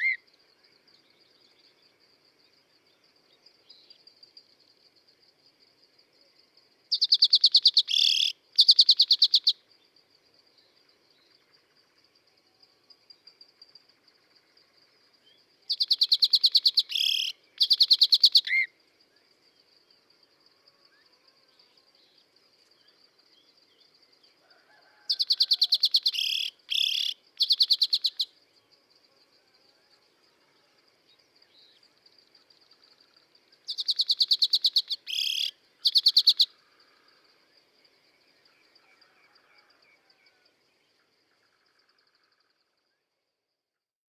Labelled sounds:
Littoral Rock Thrush (Monticola imerina)
- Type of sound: song